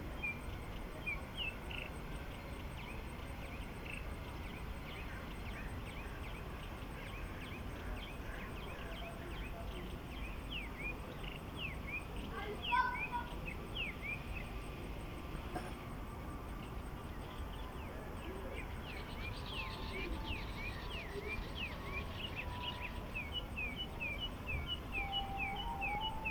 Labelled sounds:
African Thrush (Turdus pelios)
- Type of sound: song